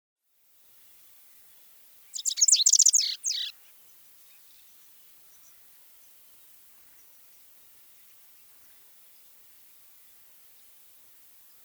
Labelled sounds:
Rufous-crowned Sparrow (Aimophila ruficeps)
- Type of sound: song
- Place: Pamo Valley, Ramona, San Diego County, California, United States
- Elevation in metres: 300
- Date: 2021-04-08 08:03